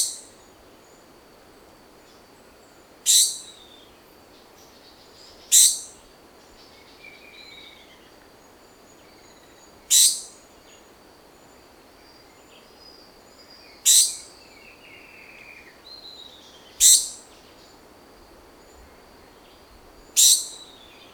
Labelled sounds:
Black-cheeked Gnateater (Conopophaga melanops)
- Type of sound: call